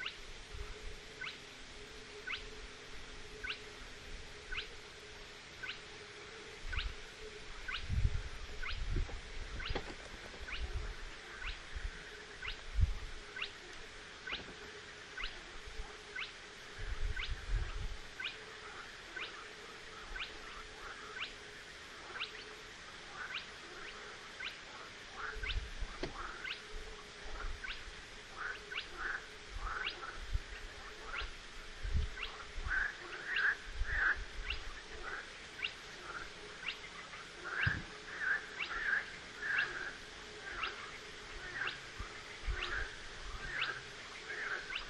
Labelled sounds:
Spotted Crake (Porzana porzana)
- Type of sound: song